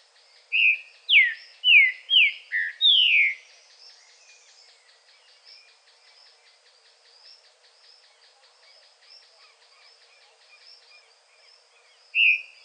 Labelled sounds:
Green-winged Saltator (Saltator similis)
- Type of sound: song